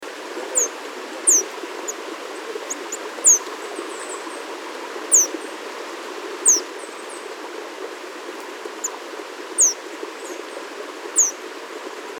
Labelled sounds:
Gilt-edged Tanager (Tangara cyanoventris)
- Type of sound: call?
- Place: trail between Hotel Donati and Hotel Simon, Itatiaia NP, RJ, Brazil
- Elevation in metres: 1000
- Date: 2010-08-30 12:16
- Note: Great birds